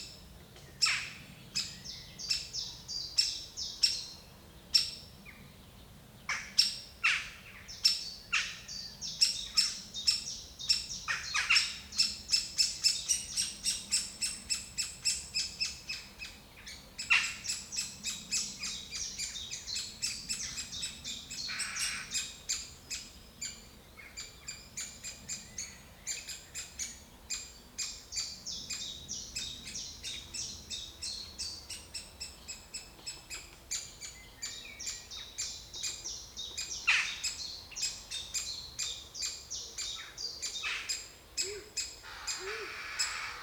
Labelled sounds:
Great Spotted Woodpecker (Dendrocopos major)